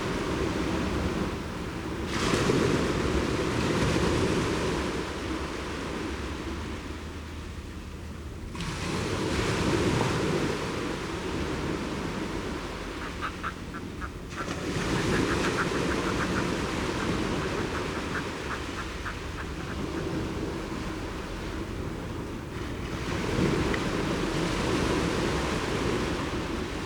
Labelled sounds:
Northern Fulmar (Fulmarus glacialis)
- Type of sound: call